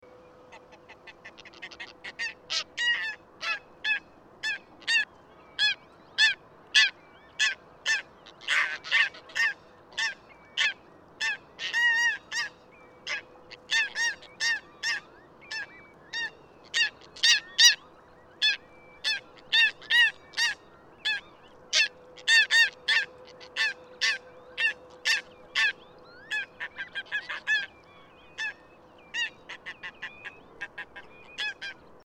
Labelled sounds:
Greylag Goose (Anser anser)
- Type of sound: alarm call
- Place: Uitkerkse polders, Blankenberge, West-Vlaanderen, Belgium
- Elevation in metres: 0
- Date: 2015-03-17